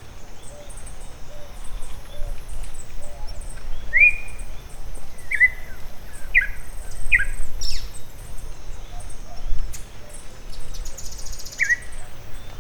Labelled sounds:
Black-striped Sparrow (Arremonops conirostris)
- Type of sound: song